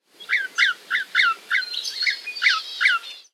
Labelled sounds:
Black-faced Woodswallow (Artamus cinereus)
- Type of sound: call
- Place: Tibooburra, New South Wales, Australia
- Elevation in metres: 180
- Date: 2016-09-05 08:00